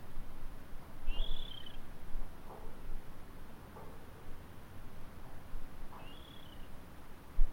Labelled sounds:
Water Rail (Rallus aquaticus)
- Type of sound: NFC, flight call
- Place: Espirat, Puy-de-Dôme, Auvergne-Rhône-Alpes, France
- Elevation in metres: 340
- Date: 2019-04-18 23:30